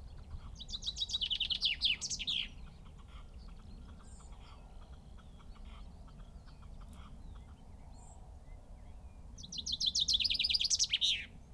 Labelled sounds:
Common Chaffinch (Fringilla coelebs)
- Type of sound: song